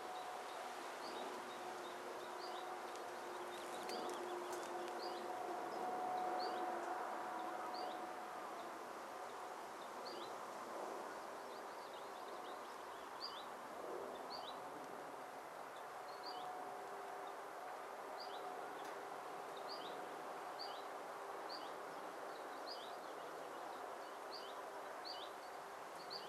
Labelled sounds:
Common Chiffchaff (Phylloscopus collybita)